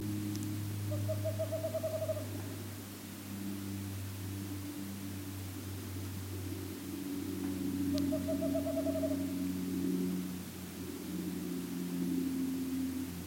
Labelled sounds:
Western Screech Owl (Megascops kennicottii)
- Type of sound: call
- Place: Angeles National Forest, Angeles Crest Highway mile 44.0, Los Angeles County, California, United States
- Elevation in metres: 1500
- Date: 2015-01-15 19:53